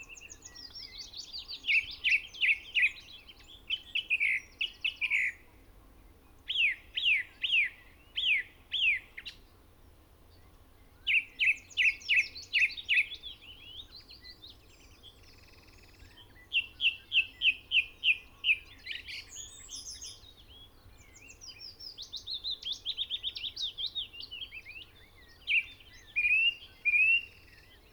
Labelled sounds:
Song Thrush (Turdus philomelos)
- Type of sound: song